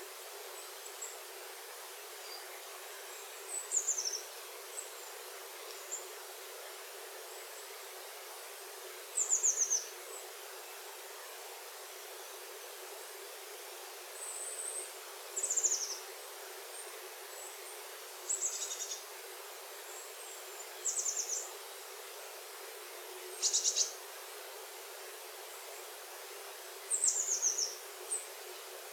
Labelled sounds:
Long-tailed Tit (Aegithalos caudatus)